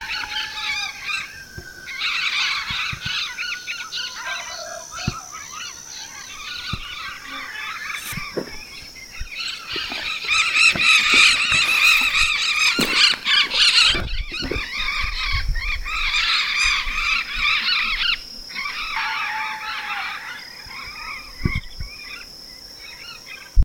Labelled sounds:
Red-bellied Macaw (Orthopsittaca manilatus)
- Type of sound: flight call, song
- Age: adult
- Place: Santa Rita do Novo Destino, Goiás, Chácara Jayrson, Brazil
- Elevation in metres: 500
- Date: 2021-01-02 5:37